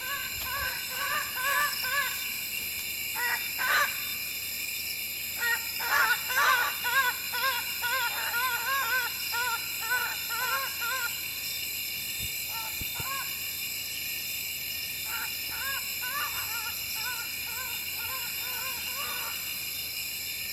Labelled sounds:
Spot-breasted Ibis (Bostrychia rara)
- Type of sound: call, flight call
- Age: adult
- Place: Djomo, Bayanga, Sangha-Mbare, Central African Republic
- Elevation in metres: 380
- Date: 2021-02-24 06:30
- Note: A pair of birds flying to roost